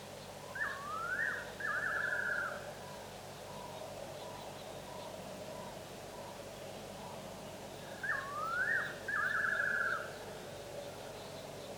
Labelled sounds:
Fiery-necked Nightjar (Caprimulgus pectoralis)
- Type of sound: call